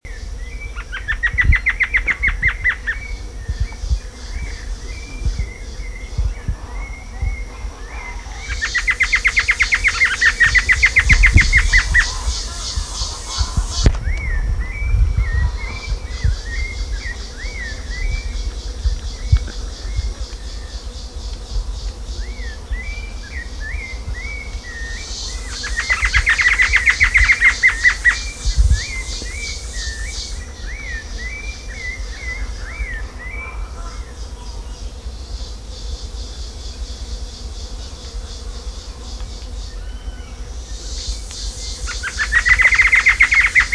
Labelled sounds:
Large-billed Antwren (Herpsilochmus longirostris)
- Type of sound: song
- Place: Pantanal, MS, Brazil
- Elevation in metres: 90
- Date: 1996-11-06 07:00